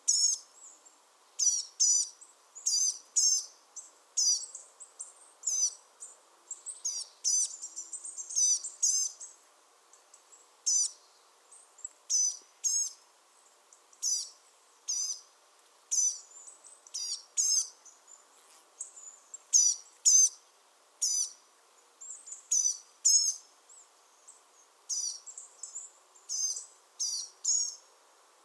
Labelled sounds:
Coal Tit (Periparus ater)